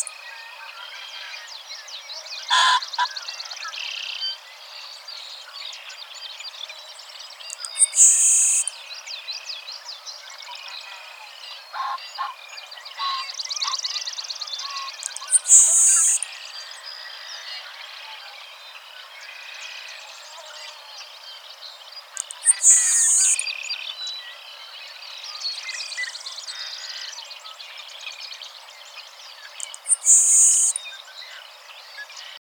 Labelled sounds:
LeConte's Sparrow (Ammospiza leconteii)
- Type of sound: song